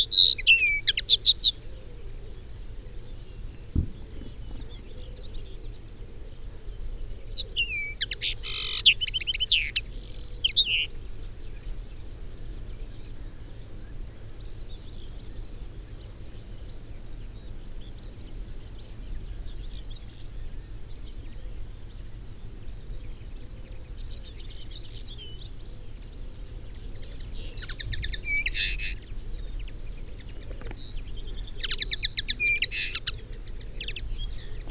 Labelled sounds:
Common Linnet (Linaria cannabina)
- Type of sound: song